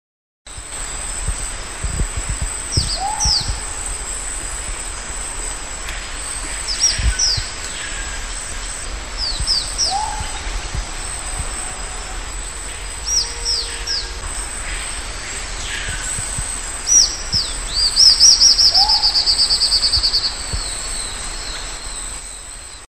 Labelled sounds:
Grey Elaenia (Myiopagis caniceps)
- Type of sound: call, song
- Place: French Guiana Saint-Eugène, Petit Saut lake, French Guiana
- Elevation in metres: 50
- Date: 2003-11-15 10:45